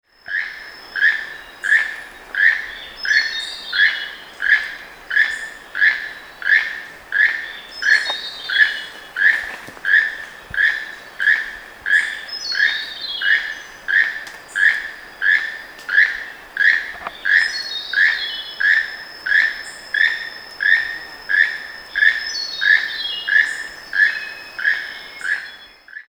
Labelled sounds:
Keel-billed Toucan (Ramphastos sulfuratus)
- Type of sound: song
- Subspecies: sulfuratus
- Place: Cusuco National Park, Honduras
- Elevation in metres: 1350
- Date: 2012-07-15 16:00